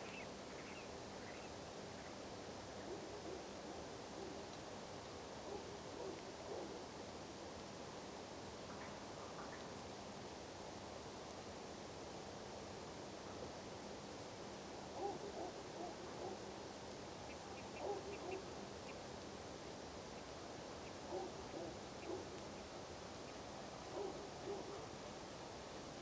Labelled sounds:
Water Rail (Rallus aquaticus)
- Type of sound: nocturnal flight call